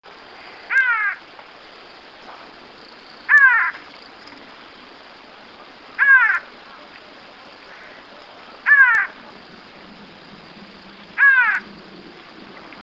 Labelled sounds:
Variable Antshrike (Thamnophilus caerulescens)
- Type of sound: call
- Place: Brazil APA Capivari Monos, São Paulo, SP, Brazil
- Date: 2009-05-03 08:20